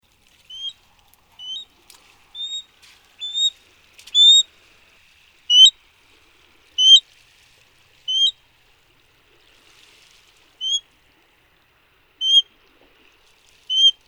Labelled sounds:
Magellanic Oystercatcher (Haematopus leucopodus)
- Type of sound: call
- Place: Estancia San Gregorio, XII Region, Chile
- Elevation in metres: 0
- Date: 2011-10-26 16:45
- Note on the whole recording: natural vocalization; calls from one of a pair of birds